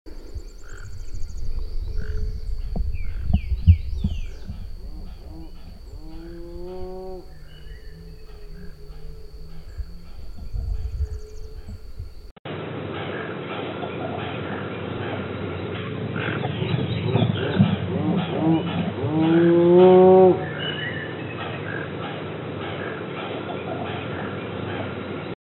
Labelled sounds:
Fasciated Tiger Heron (Tigrisoma fasciatum)
- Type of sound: song
- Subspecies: fasciatum
- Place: Colonia Dalmacia (Riacho Monte Lindo), Argentina
- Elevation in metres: 60
- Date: 2014-09-07 06:00
- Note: Lopez-Lanus y Zalazar (en prensa) Hornero 30(1)